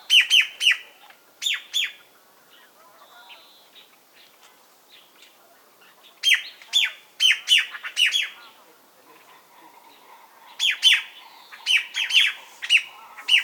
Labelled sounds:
Masked Laughingthrush (Pterorhinus perspicillatus)
- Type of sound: call